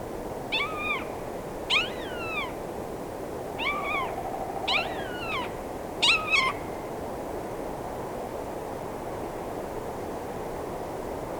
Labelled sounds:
Siberian Jay (Perisoreus infaustus)